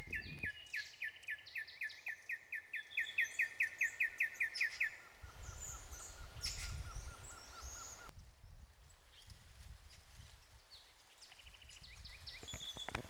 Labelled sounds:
Black-striped Sparrow (Arremonops conirostris)
- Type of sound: call, song
- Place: Arenal Volcano NP (Observatory Lodge), Alajuela, Costa Rica
- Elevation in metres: 750
- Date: 2019-02-18 07:30